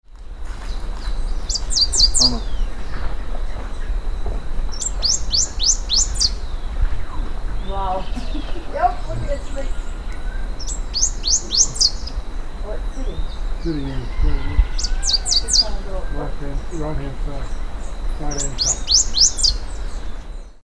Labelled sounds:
Yellow-headed Brushfinch (Atlapetes flaviceps)
- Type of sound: song
- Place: Ibague, Tolima, Colombia
- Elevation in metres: 2000
- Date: 2010-02-06 6:35
- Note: Lots of human excitement (with some nearby hummers!)